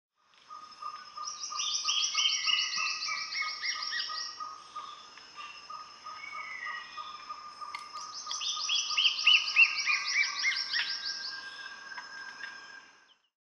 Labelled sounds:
White-browed Gnatcatcher (Polioptila bilineata)
- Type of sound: song
- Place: Plantation trail, Panama
- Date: 2015-02-21 5:30